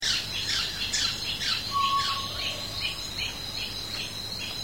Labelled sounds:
Grey Tinamou (Tinamus tao)
- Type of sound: song
- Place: Serranía Cuchilla, Pilón Lajas Biosphere Reserve, Beni, Bolivia
- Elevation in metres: 500
- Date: 1998-10-22 6:12
- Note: At about 900 m